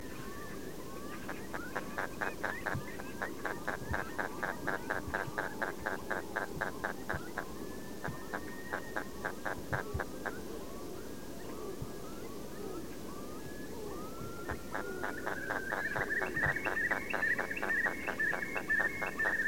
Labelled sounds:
Willow Ptarmigan (Lagopus lagopus)
- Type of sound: song
- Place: Brensholmen, Norway
- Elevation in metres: 20
- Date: 2012-04-15 06:20
- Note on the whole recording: Telinga stereo H4n -6C 0:12 Curlew 0:23 Magpie 0:39 Magpie 0:44 Crow 0:57 Willow Ptarmigan 1:33 Oystercatcher 2:00 Curlew 2:10 display 2:17 Curlew 2:23 Greenfinch